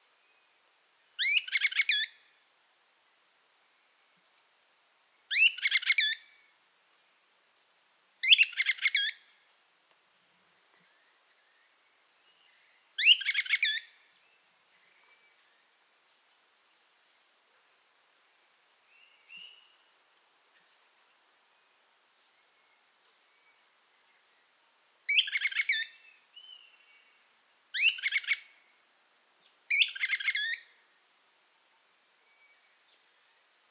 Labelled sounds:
Nutting's Flycatcher (Myiarchus nuttingi)
- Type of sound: call